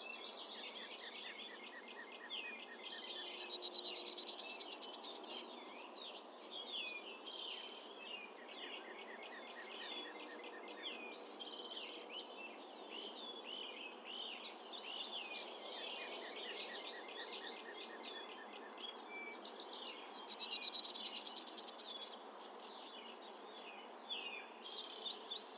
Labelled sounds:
Prairie Warbler (Setophaga discolor)
- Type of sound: song